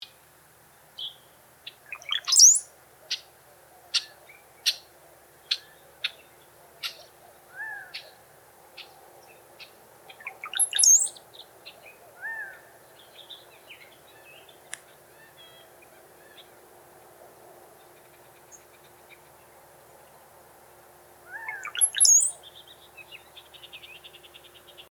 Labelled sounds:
Brown-headed Cowbird (Molothrus ater)
- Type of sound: song
- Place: Cibola Valley Conservation Area, La Paz County, Arizona, United States
- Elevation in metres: 80
- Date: 2021-04-29 06:30